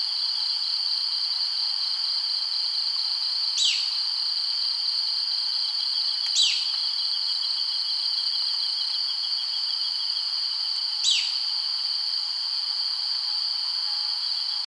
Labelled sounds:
Yellow-throated Spadebill (Platyrinchus flavigularis)
- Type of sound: call